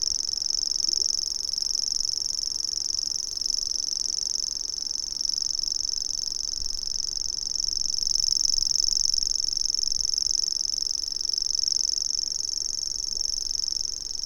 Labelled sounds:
Common Grasshopper Warbler (Locustella naevia)
- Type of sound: song